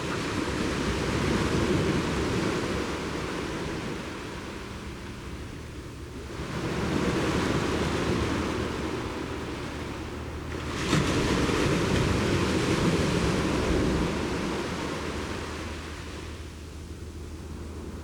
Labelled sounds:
Northern Fulmar (Fulmarus glacialis)
- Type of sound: call